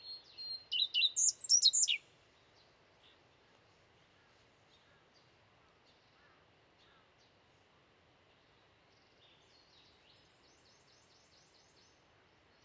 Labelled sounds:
Indian Blue Robin (Larvivora brunnea)
- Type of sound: song